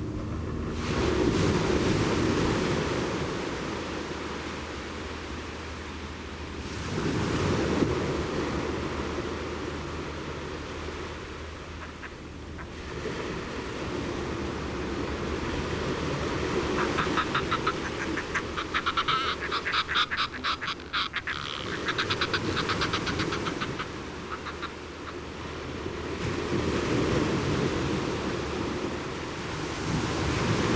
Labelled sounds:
Northern Fulmar (Fulmarus glacialis)
- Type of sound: call